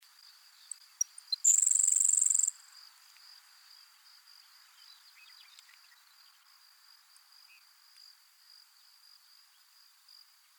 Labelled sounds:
Grasshopper Sparrow (Ammodramus savannarum)
- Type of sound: song
- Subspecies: perpallidus
- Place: Old Mission Dam, San Diego River, San Diego County, United States
- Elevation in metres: 100
- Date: 1997-03-23 08:00